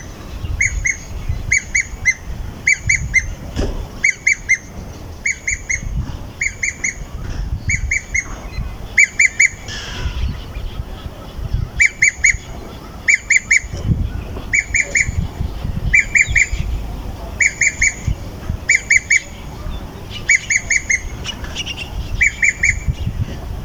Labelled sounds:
Dark Chanting Goshawk (Melierax metabates)